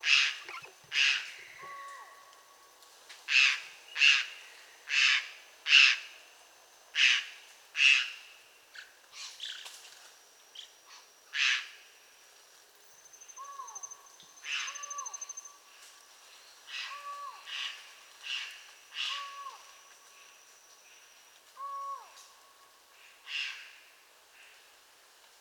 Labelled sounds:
White-throated Magpie-Jay (Calocitta formosa)
- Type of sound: call
- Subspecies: formosa
- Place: Barra Copalita, Santa María Huatulco, Oaxaca, Mexico
- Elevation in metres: 110
- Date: 2021-12-01 07:30